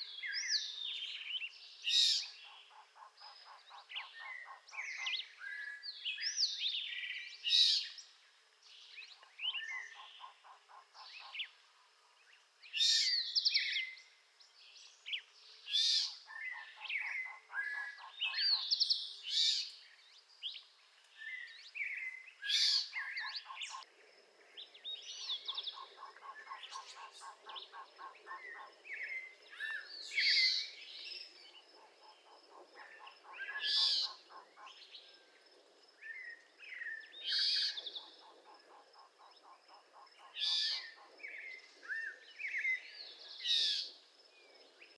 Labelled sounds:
Yellow-green Vireo (Vireo flavoviridis)
- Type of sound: call